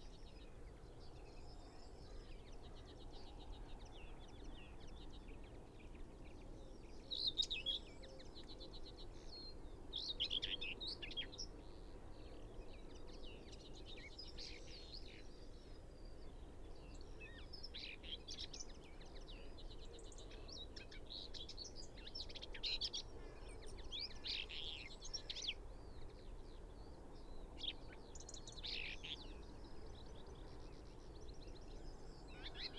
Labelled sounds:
Common Whitethroat (Curruca communis)
- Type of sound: song